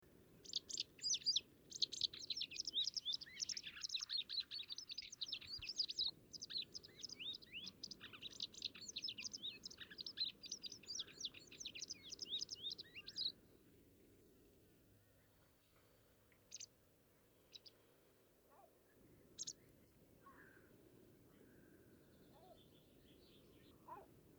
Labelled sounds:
White Wagtail (Motacilla alba)
- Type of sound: song
- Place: Helgøya, Ringsaker, Hedmark, Norway
- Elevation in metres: 280
- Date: 2019-04-06 16:20